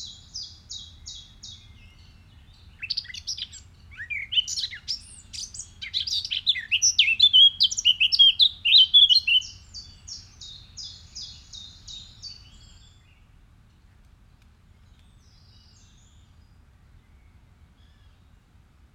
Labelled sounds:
Eurasian Blackcap (Sylvia atricapilla)
- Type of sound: song